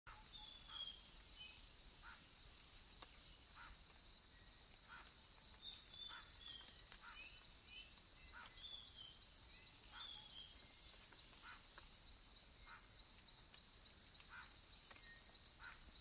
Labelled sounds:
Rubeho Akalat (Sheppardia aurantiithorax)
- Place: Masange, Kondoa, Dodoma Region, Tanzania
- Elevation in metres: 1200
- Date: 2020-12-25 09:30